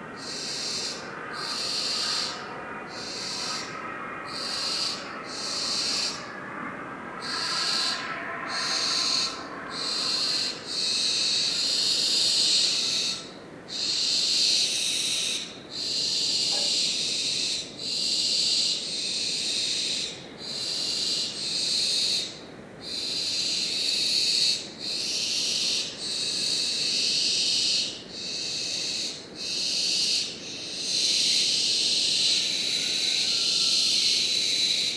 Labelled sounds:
Western Barn Owl (Tyto alba)